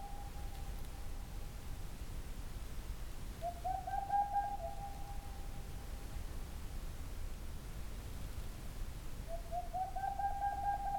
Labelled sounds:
Boreal Owl (Aegolius funereus)
- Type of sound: song